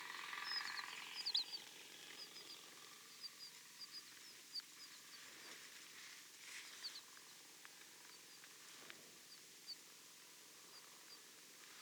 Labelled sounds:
Horned Lark (Eremophila alpestris)
- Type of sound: call, flight call, short call
- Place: Mankhan, Khovd, Mongolia
- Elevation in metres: 3100
- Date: 2022-08-26 09:00